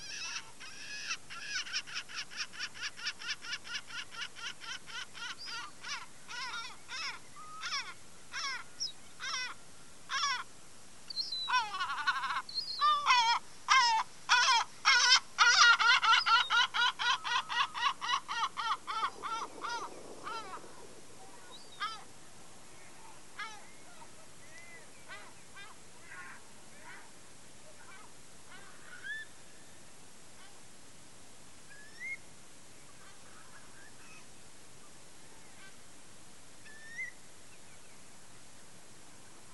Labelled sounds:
Lesser Black-backed Gull (Larus fuscus)
- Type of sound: nocturnal flight call